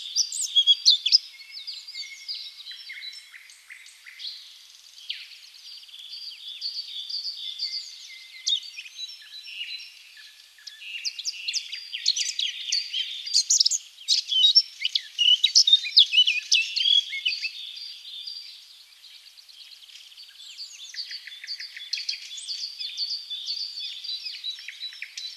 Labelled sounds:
Eurasian Blackcap (Sylvia atricapilla)
- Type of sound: song